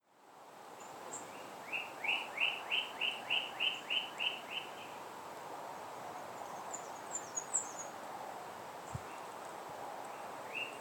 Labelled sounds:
Black-and-white Warbler (Mniotilta varia)
- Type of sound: drumming, song
- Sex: male
- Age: adult
- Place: Hickory Hammock Wildlife Management Area, Highlands County, Florida, United States
- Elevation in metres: 10
- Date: 2022-04-06 09:36
- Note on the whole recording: Natural vocalizations in oak hammock/long-leaf pine plantation Recorded using Motorola Edge 5G with Dolby On app; edited with Audacity: high- and low-pass filters, noise reduction & slight volume amplification